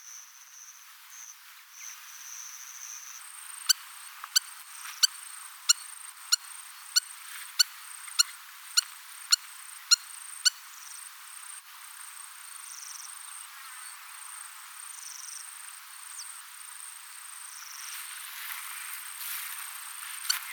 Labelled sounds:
Spur-winged Lapwing (Vanellus spinosus)
- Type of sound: call
- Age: adult
- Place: East Shewa, Oromia, Ethiopia
- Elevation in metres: 1600
- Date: 2019-11-07 17:00
- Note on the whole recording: A long sequence of calls from single individual as it moved along the lake shore at sunset with a half dozen other individuals feeding in the nearby shallow lake waters. The individual was not apparently alarmed and did not fly off. None of the others called back